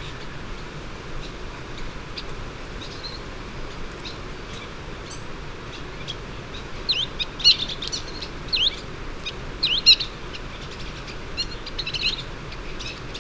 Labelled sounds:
Indochinese Yuhina (Staphida torqueola)